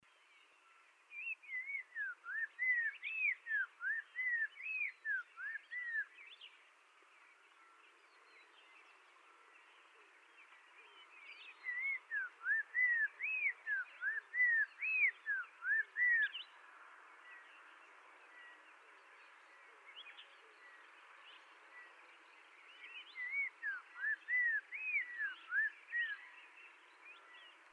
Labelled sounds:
Black-crowned Tchagra (Tchagra senegalus)
- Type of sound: song
- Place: Ngorongoro Conservation Area (crater rim), Arusha, Tanzania
- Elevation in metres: 2200
- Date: 2011-11-14 07:09
- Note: Habitat: secondary highland forest and grassland